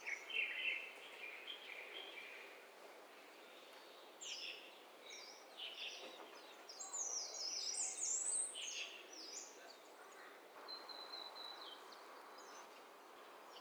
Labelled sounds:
Yellow-browed Warbler (Phylloscopus inornatus)